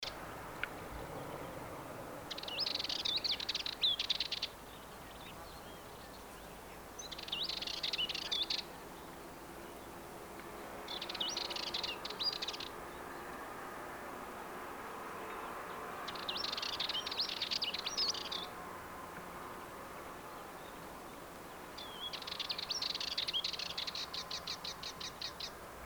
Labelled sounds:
Tristram's Warbler (Curruca deserticola)
- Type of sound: song
- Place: Tizi N'Tichka, Al Haouz, Marrakesh-Safi, Morocco
- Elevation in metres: 2200
- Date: 2017-04-03 10:00